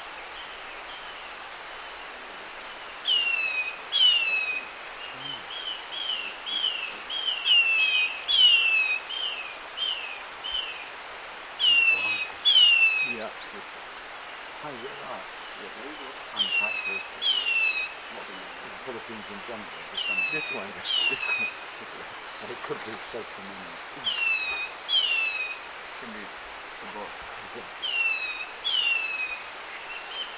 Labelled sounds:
Ashy-headed Babbler (Pellorneum cinereiceps)
- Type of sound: song